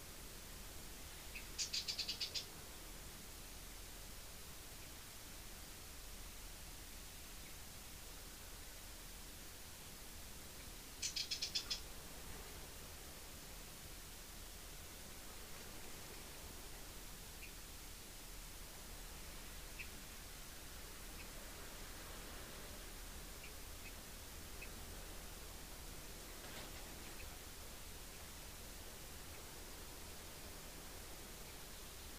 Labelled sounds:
Sardinian Warbler (Curruca melanocephala)
- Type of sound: call